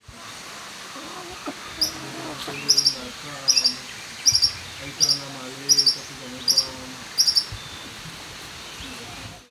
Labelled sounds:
Common Tody-Flycatcher (Todirostrum cinereum)
- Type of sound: song
- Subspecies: cinereum
- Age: adult
- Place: Cacique Térama Natural reserve, vereda Térama, El Peñón, Cundinamarca, Colombia
- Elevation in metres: 1500
- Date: 2021-05-09 05:45